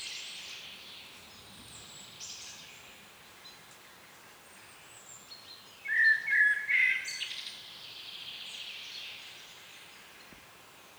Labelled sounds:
Common Blackbird (Turdus merula)
- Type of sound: song